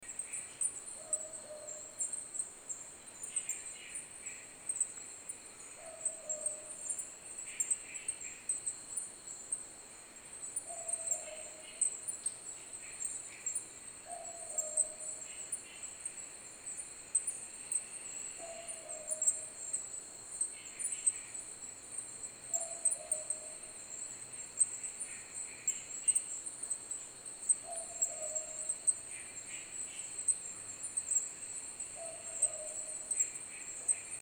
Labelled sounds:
Australian Boobook (Ninox boobook)
- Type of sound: call
- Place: Royal National Park, New South Wales, Australia
- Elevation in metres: 40
- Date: 2014-09-14 18:30